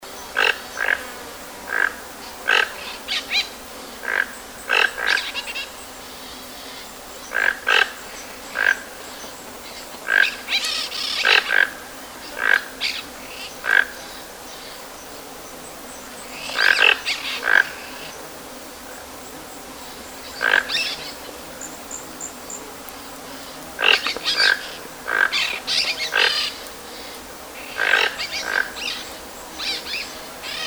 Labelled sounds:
Toco Toucan (Ramphastos toco)
- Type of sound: canto
- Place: Área 6 - Consultoria Terracal, Guadalupe-PI, Piauí, Brazil
- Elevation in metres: 155
- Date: 2015-03-17 16:25